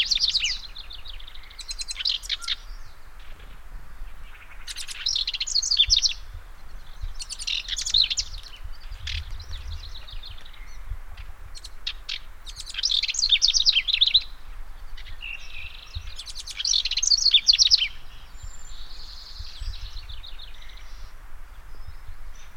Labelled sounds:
House Wren (Troglodytes aedon)
- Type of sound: song